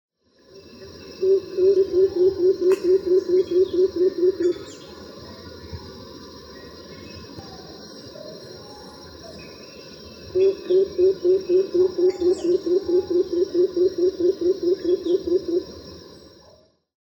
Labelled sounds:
White-mantled Barbet (Capito hypoleucus)
- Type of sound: song
- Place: Boyacá, Colombia
- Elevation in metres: 1200